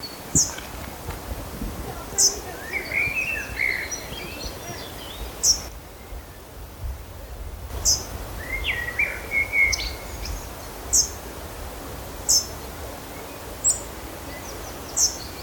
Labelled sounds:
Spotted Flycatcher (Muscicapa striata)
- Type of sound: call
- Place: Gothenburg, Gothenburg Municipality, Västra Götalands län, Sweden
- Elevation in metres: 70
- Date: 2021-06-03 12:30